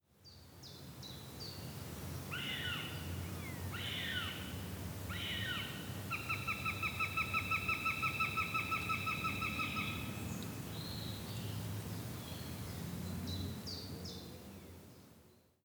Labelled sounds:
Northern Goshawk (Accipiter gentilis)
- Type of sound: call, chattering call, wailing call
- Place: Naturpark Stromberg-Heuchelberg, Baden-Württemberg, Germany
- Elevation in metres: 400
- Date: 2020-03-27 15:35
- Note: Unattended recording from frequently used forest track in mixed forest. High-pass filter 75 Hz 48 dB, 400 Hz 6 dB, Volume +10 dB. Equipment: Sony PCM-D100. Extract from XC555698. Not exact location due to conservation. Under the wings of Northern Goshawk - Goshawk calls